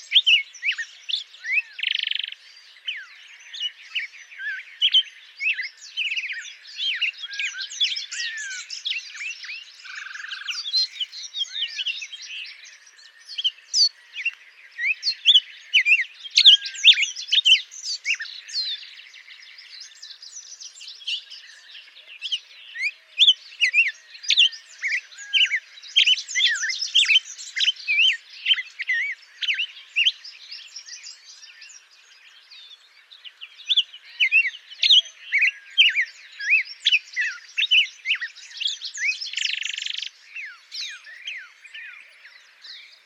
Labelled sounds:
Black-headed Grosbeak (Pheucticus melanocephalus)
- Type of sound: song